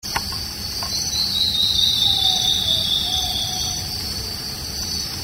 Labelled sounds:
Dusky Leaftosser (Sclerurus obscurior)
- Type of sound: song
- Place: Sítio do Cervo, Miracatu-SP, Brazil
- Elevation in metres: 60
- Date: 2010-05-26 18:06